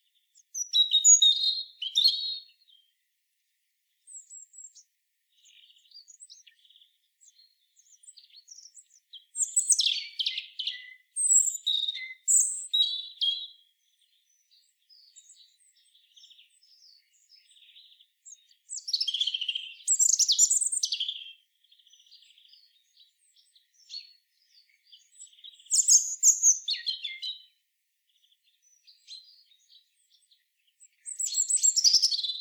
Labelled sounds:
European Robin (Erithacus rubecula)
- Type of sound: song